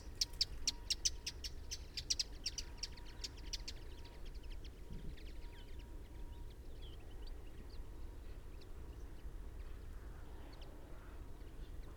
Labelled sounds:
Eurasian Wren (Troglodytes troglodytes)
- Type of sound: call
- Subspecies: troglodytes
- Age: adult
- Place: Ryedale District (near Helperthorpe), North Yorkshire, England, United Kingdom
- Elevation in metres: 80
- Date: 2020-08-20 08:38